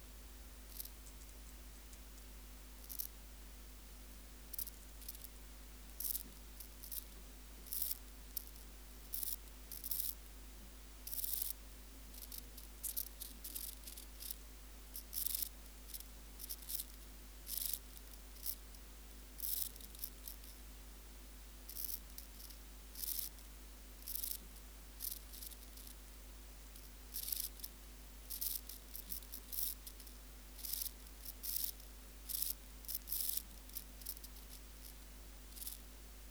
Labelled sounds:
Chorthippus karelini
- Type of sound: courtship song